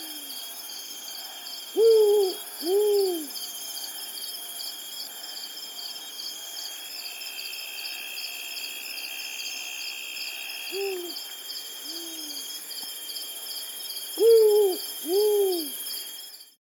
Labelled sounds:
Spotted Eagle-Owl (Bubo africanus)
- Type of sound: song